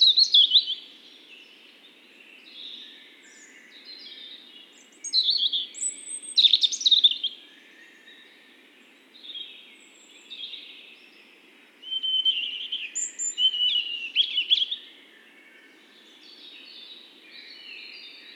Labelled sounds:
European Robin (Erithacus rubecula)
- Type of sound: song